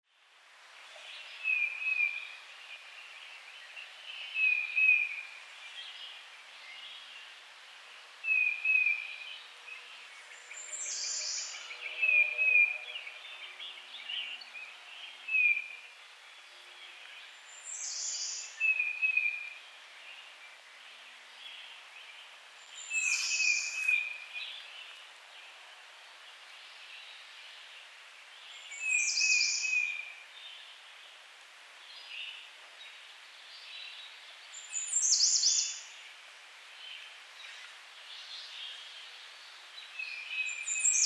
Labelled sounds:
Tufted Titmouse (Baeolophus bicolor)
- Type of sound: call
- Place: George Montgomery Sanctuary, Brome-Missisquoi, Québec, Canada
- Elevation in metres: 70
- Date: 2016-05-25 06:51